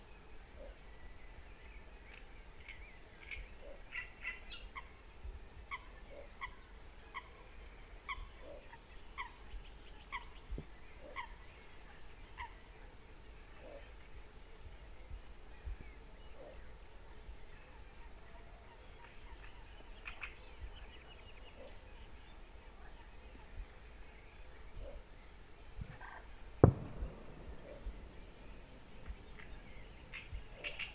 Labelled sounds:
Little Bittern (Ixobrychus minutus)
- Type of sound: song
- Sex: male
- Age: adult
- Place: Arrondissement de Châlons-en-Champagne (near Belval-en-Argonne), Marne, Grand Est, France
- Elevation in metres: 160
- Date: 2022-05-31 21:48